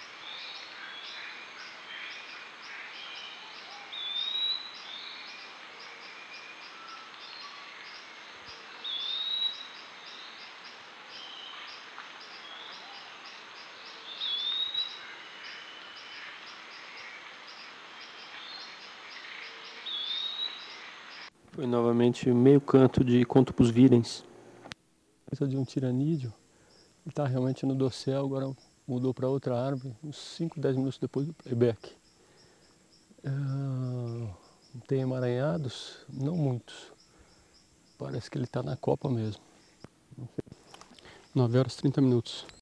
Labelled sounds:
Eastern Wood Pewee (Contopus virens)
- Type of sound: call